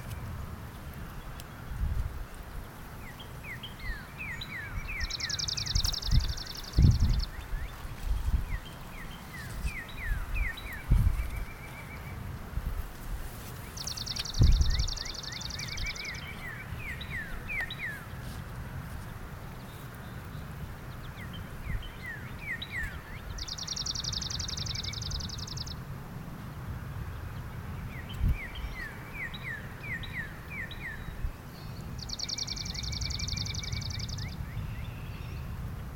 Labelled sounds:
Swamp Sparrow (Melospiza georgiana)
- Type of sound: song